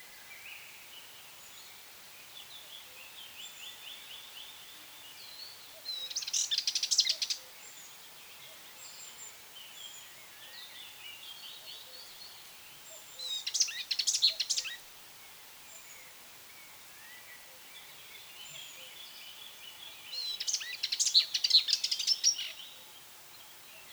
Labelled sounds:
Subalpine Warbler (Sylvia cantillans)
- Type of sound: song